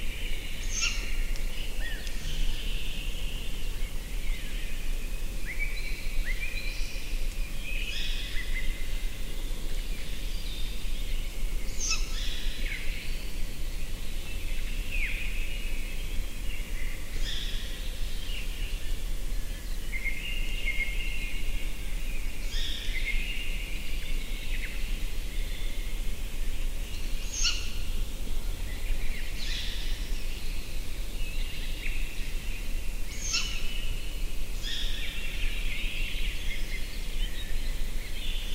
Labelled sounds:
Ural Owl (Strix uralensis)
- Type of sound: begging call